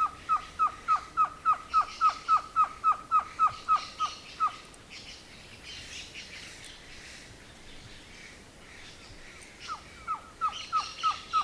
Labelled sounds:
Green-backed Trogon (Trogon viridis)